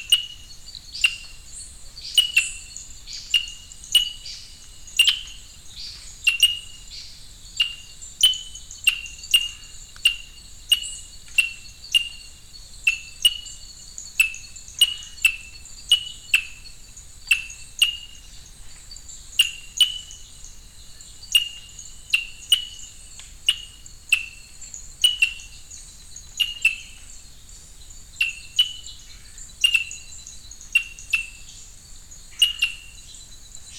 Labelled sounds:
Slaty Bristlefront (Merulaxis ater)
- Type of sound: call